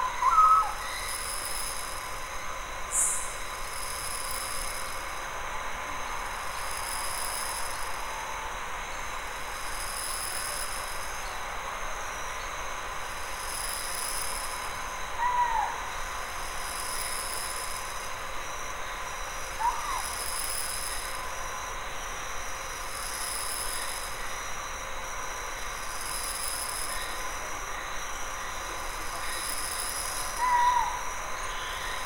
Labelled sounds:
Spectacled Owl (Pulsatrix perspicillata)
- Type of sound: call
- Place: Carajás, Salobo area, Pará, Brazil
- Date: 2005-01-21 19:00
- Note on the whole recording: ID certainty 100%. (Archiv. tape 357 side B track 8 seq. A)